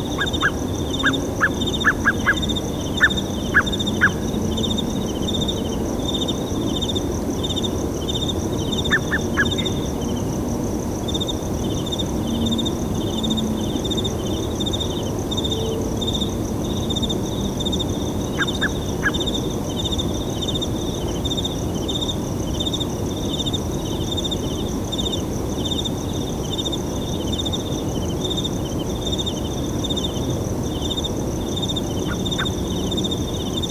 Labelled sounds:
Common Poorwill (Phalaenoptilus nuttallii)
- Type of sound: flight call